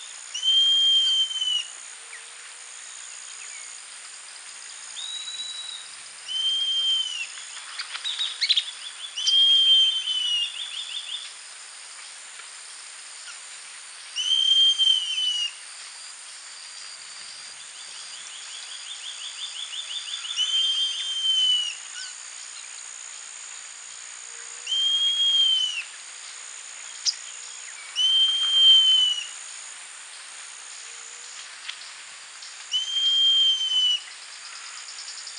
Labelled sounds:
Rusty-margined Flycatcher (Myiozetetes cayanensis)